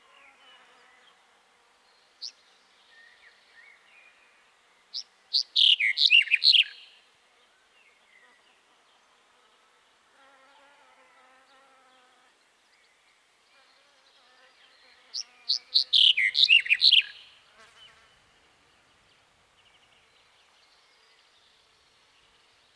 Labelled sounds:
Black-headed Bunting (Emberiza melanocephala)
- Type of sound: song